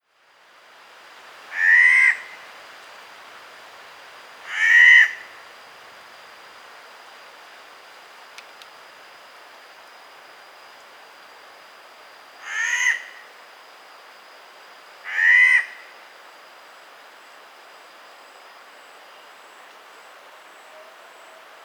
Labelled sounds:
Rufous Treepie (Dendrocitta vagabunda)
- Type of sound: call
- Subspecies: kinneari
- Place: Entrance Road, Huay Kha Khaeng WS, Uthaithani, Thailand
- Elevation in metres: 180
- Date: 2020-08-02 11:27
- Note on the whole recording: Not seen. Rather crow-like. Two RUTR were present in immediate vicinity, just not seen calling. Also recorded 90 minutes earlier nearby XC607206